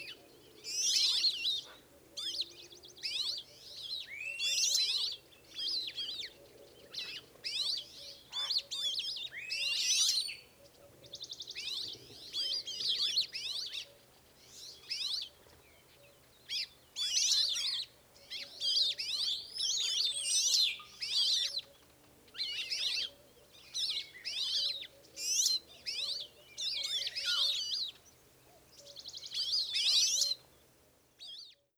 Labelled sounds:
Rock Sparrow (Petronia petronia)
- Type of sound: call